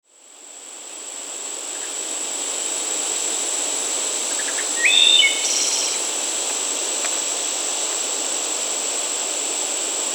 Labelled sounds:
Wood Thrush (Hylocichla mustelina)
- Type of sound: song
- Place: Livingston, Polk County, Texas, United States
- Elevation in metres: 70
- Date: 2018-07-20
- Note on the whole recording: Wood Thrush recorded at Big Thicket National Preserve, Livingston US-TX (30.6221,-94.6903), Polk County, Texas. iPhoine 7 with Voice Record Pro software, Sennheiser ME66 microphone with fur windscreen. 250 Hz high pass filter and volume normalized